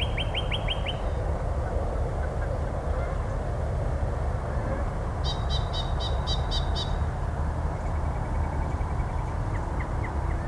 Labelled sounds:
Yellow-breasted Chat (Icteria virens)